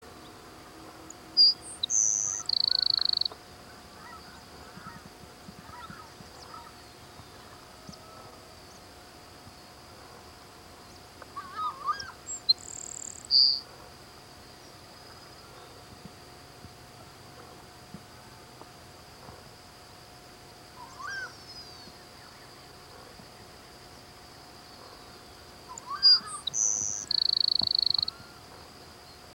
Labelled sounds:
Grassland Sparrow (Ammodramus humeralis)
- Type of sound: song
- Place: Reserva Biológica do Mato Grande - Arroio Grande, Rio Grande do Sul, Brazil
- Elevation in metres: 10
- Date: 2008-10-25 00:00